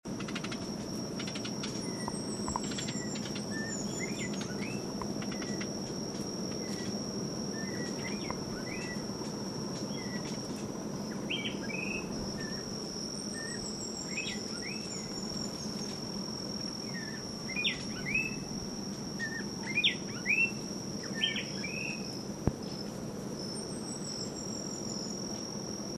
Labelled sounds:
Bar-winged Wood Wren (Henicorhina leucoptera)
- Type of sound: alarm call, song
- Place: Sector Colibrí, Cordillera del Cóndor (Zamora Chinchipe), Ecuador
- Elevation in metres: 1400
- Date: 2012-11-09 13:00
- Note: Presumiblemente los mismos individuos de la grabación XC127513 grabados sobre los 1500 m en una meseta de arenisca, ecosistema unico en la Cordillera del Cóndor, el mismo tipo de ecosistema en donde se registro a la especie un par de km al sur de este sitio, ver: XC124866, XC124263, XC124220, XC124217